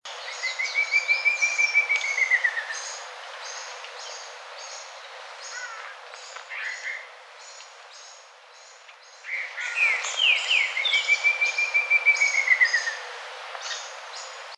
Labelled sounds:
Spot-breasted Antvireo (Dysithamnus stictothorax)
- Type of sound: song
- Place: Caetes, Espirito Santo, Brazil
- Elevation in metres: 1200
- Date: 2004-09-07 00:00